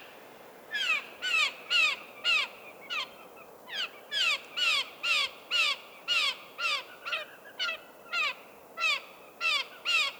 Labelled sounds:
Blue Jay (Cyanocitta cristata)
- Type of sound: call